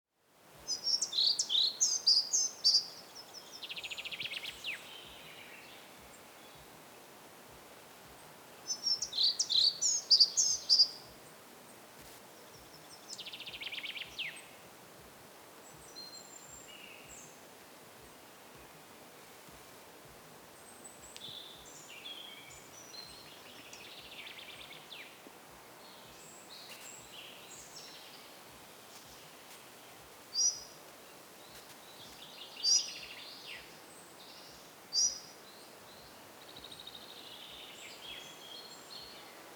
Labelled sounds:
Semicollared Flycatcher (Ficedula semitorquata)
- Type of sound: call, song
- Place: Kelardasht, Mazandaran Province, Iran
- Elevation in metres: 1900
- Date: 2022-04-19 14:00